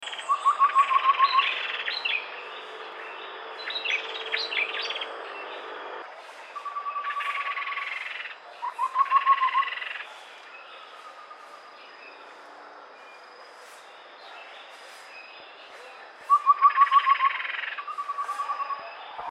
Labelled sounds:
Crescent-chested Babbler (Cyanoderma melanothorax)
- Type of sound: song
- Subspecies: baliense
- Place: Pura Luhur Batukaru, Bali, Indonesia
- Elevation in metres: 850
- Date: 2017-08-22 08:35